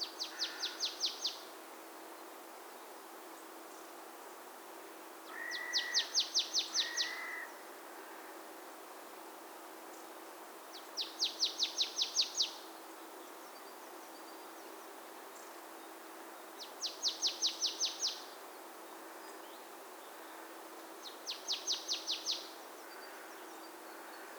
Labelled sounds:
Marsh Tit (Poecile palustris)
- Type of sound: song